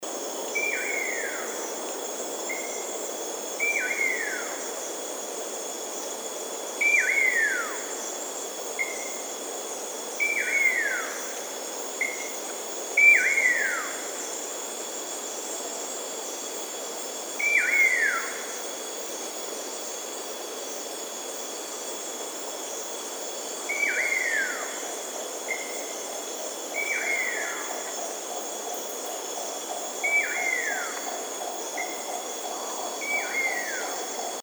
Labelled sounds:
Great Eared Nightjar (Lyncornis macrotis)
- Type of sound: flight call
- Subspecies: cerviniceps
- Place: Cát Tiên National Park, Tân Phú, Dong Nai, Vietnam
- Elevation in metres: 140
- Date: 2014-03-13 18:32